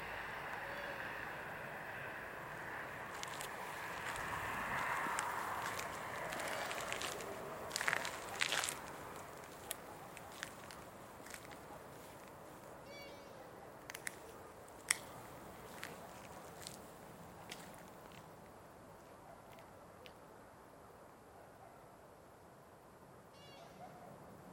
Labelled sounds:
Long-eared Owl (Asio otus)
- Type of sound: call
- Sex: female
- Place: Mogiła, Kraków, małopolskie, Poland
- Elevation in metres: 10
- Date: 2015-04-19 22:30
- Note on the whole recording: Recording modified, noise and talks was cancelled, mainly from begining and end . Intervals between calls non-significantly (slightly) changed. Bird changed his position between 2 spruces. Single trees close to human settlement. Small forest neighboring